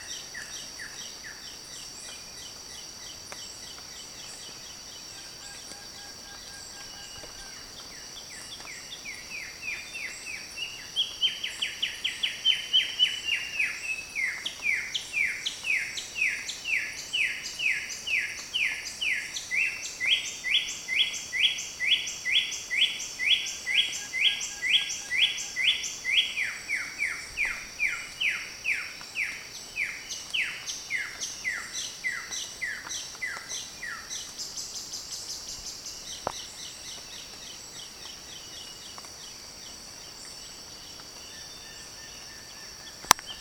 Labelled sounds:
Olive Tanager (Chlorothraupis frenata)
- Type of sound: song